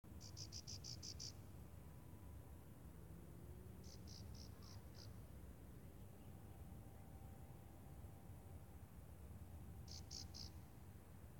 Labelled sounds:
Karoo Prinia (Prinia maculosa)
- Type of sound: call
- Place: Stellenbosch, Cape Winelands, Western Cape, South Africa
- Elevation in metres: 320
- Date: 2016-01-13 08:00
- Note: This call was recorded on 13 January 2016 at DeMorgenzon in Stellenbosch